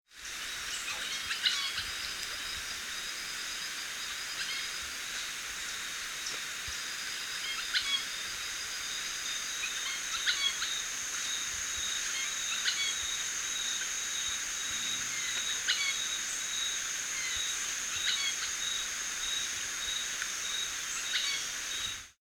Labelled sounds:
Chestnut-breasted Chlorophonia (Chlorophonia pyrrhophrys)
- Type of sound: call
- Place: PN Tatamá, Montezuma trail near Pueblo Rico, Risaralda, Colombia
- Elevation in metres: 1600
- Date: 2009-12-31 12:00